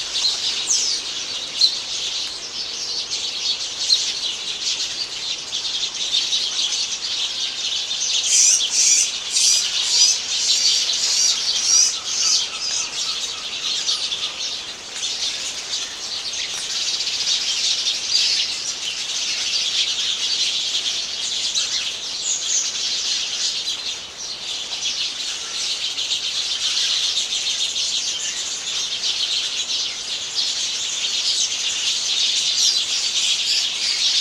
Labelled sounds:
House Sparrow (Passer domesticus)
- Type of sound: call